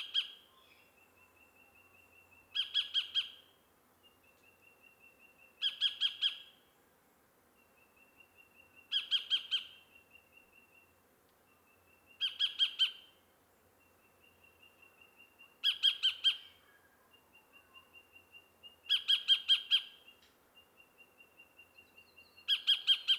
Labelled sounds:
Sacred Kingfisher (Todiramphus sanctus)
- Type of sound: song